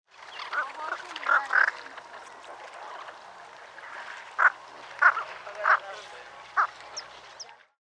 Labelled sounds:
Squacco Heron (Ardeola ralloides)